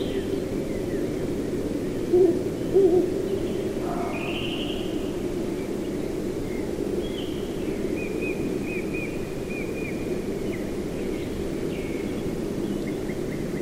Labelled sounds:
Ural Owl (Strix uralensis)